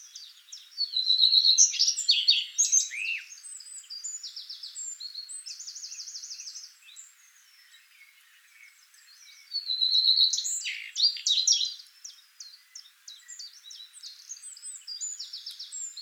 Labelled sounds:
Common Redstart (Phoenicurus phoenicurus)
- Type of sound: song